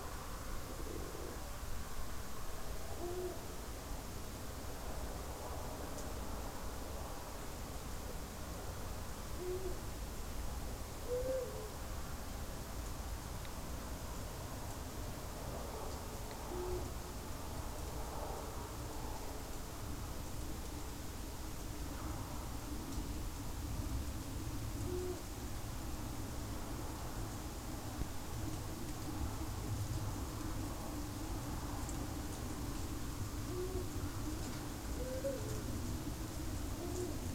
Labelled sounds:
Eurasian Eagle-Owl (Bubo bubo)
- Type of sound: song